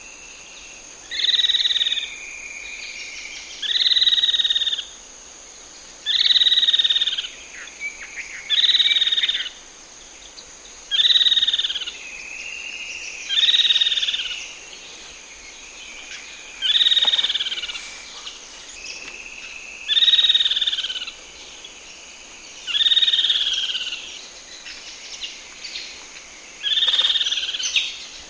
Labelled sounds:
Cinnamon-banded Kingfisher (Todiramphus australasia)
- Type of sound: call
- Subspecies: dammerianus
- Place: Damar Island, Southwest Maluku, Indonesia
- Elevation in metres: 320
- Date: 2014-10-16 08:00